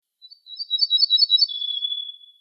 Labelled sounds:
Ortolan Bunting (Emberiza hortulana)
- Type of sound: song
- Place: Wielkopolski National Park, Wielkopolskie Voivodeship, Poland
- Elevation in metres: 80
- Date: 2012-05-18
- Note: single note